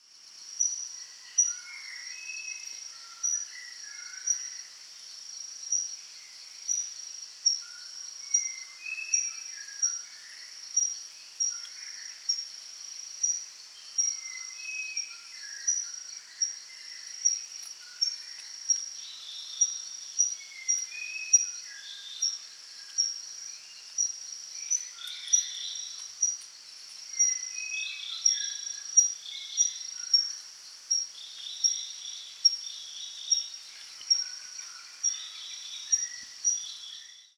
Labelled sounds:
Pale-legged Leaf Warbler (Phylloscopus tenellipes)
- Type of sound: call
- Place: Dong Natad National Protected Forest, Savannakhet Province, Laos
- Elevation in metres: 180
- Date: 2024-03-18 08:00
- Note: A subdued White-rumped Shama in background; insect noise partially filtered out